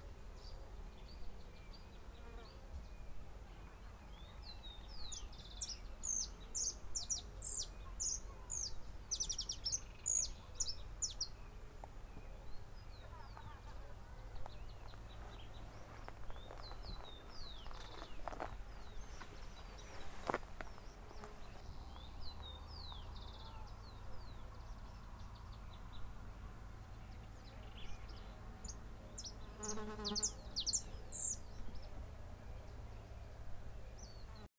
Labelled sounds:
Saffron Finch (Sicalis flaveola)
- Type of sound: song